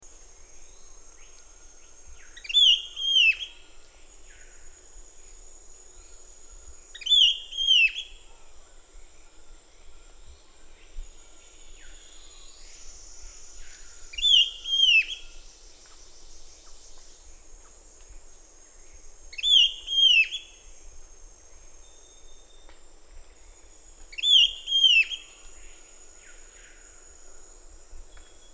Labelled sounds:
Ringed Antpipit (Corythopis torquatus)
- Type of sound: song
- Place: Porto Velho, Rondônia, Brazil
- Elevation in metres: 150
- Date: 2015-11-03 09:30